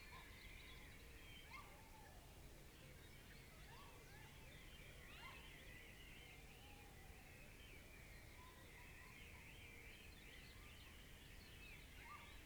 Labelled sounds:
Little Owl (Athene noctua)